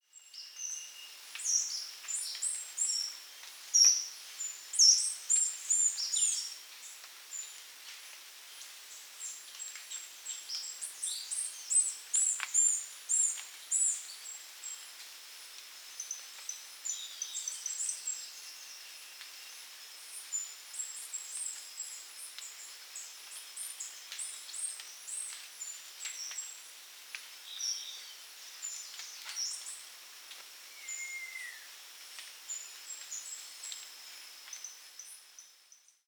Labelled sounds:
Glistening-green Tanager (Chlorochrysa phoenicotis)
- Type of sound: call
- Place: Reserva Natural río Ñambí, Vereda el Barro, Altaquer, Barbacoas, Nariño., Colombia
- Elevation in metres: 1300
- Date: 2014-01-28 08:22
- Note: Distance: 20 m to mic. ID accurancy: 100%. Habitat: Low montane rain forest. Code: NAMBI _1518. TASCAM DR 100 MKII with Sennheiser ME 66